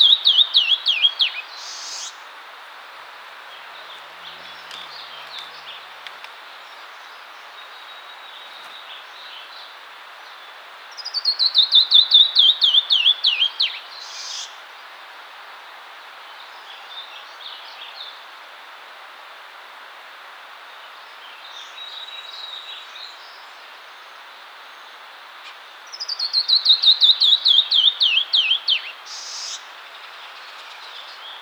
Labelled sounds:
Canyon Wren (Catherpes mexicanus)
- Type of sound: song